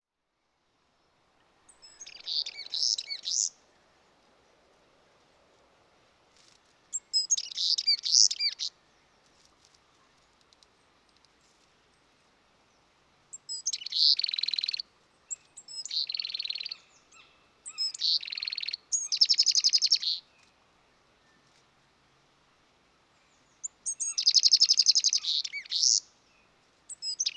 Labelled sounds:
Willow Tit (Poecile montanus)
- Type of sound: subsong
- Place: Myckelmyra, Falun, Sweden
- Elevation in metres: 200
- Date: 2021-01-24 11:30